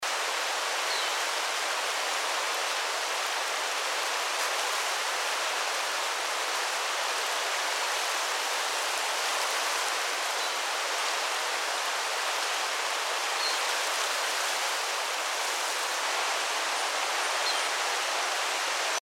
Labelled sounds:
Torrent Duck (Merganetta armata)
- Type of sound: male whistles
- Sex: male
- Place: Aguas Calientes, Cusco dept., Peru
- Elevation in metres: 2000
- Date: 2008-08-08 17:25
- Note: A male producing whistled notes near a female that was sheltering a small chick on a rock. Probably alarm notes. The river noise renders this recording rather poor in quality, but them's the breaks!